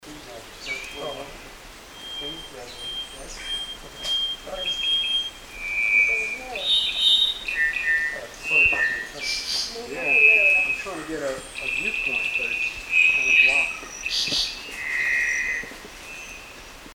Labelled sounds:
Cuban Solitaire (Myadestes elisabeth)
- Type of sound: song
- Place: Sendero Maravillas de Vinales, Cuba
- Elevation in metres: 200
- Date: 2012-04-02